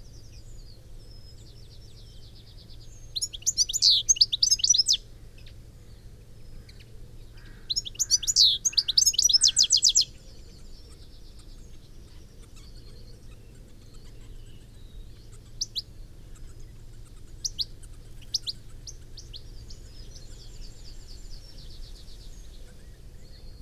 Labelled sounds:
European Goldfinch (Carduelis carduelis)